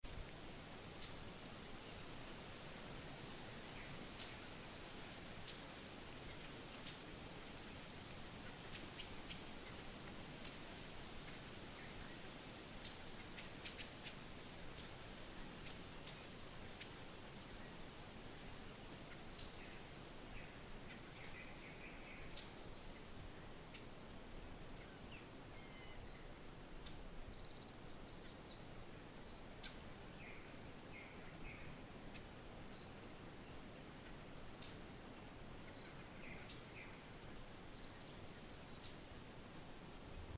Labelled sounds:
Red-crowned Ant Tanager (Habia rubica)
- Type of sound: call
- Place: Duas Bocas, Cariacica, ES, Brazil
- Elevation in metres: 150
- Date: 2008-06-15 07:30